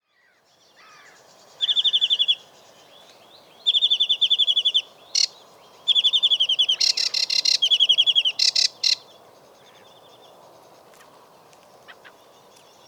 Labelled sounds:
Sedge Warbler (Acrocephalus schoenobaenus)
- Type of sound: song
- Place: Viikki-Vanhankaupunginlahti, Helsinki, Uusimaa, Finland
- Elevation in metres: 0
- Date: 2021-05-16 07:05